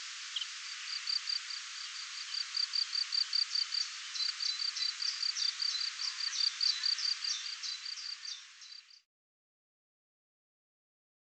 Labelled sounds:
Common Chiffchaff (Phylloscopus collybita)
- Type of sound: song